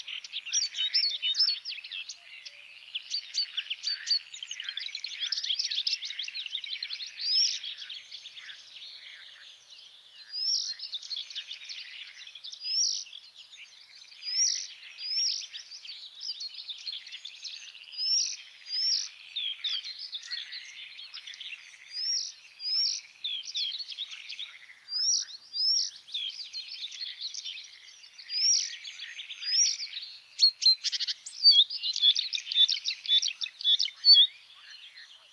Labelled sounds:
Blyth's Reed Warbler (Acrocephalus dumetorum)